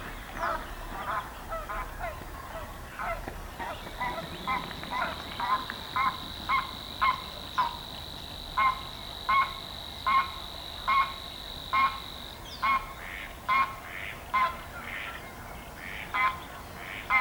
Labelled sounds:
Savi's Warbler (Locustella luscinioides)
- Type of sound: song